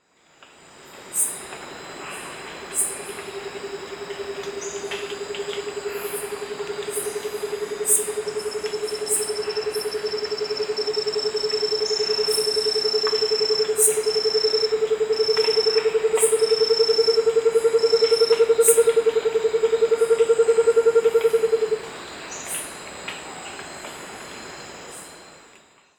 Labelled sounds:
White-fronted Scops Owl (Otus sagittatus)
- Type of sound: song
- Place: KM 16-18, Kaengkrachan NP, Thailand
- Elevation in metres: 380
- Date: 2016-04-22 20:00